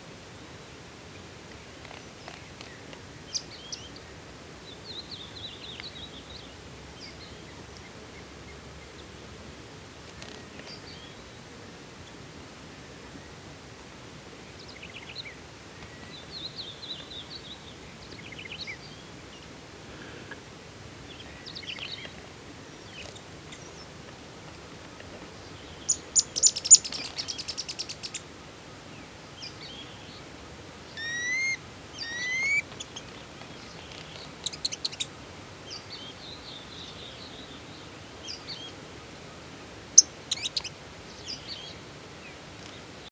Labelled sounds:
White-crested Tyrannulet (Serpophaga subcristata)
- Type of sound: song